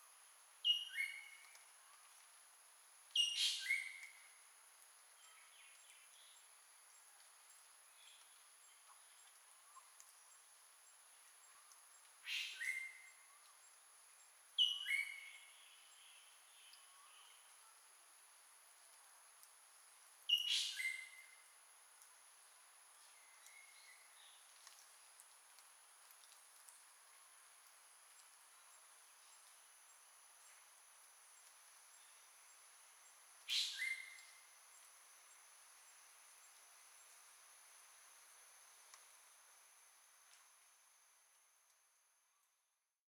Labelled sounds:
Crow-billed Drongo (Dicrurus annectens)
- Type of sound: subsong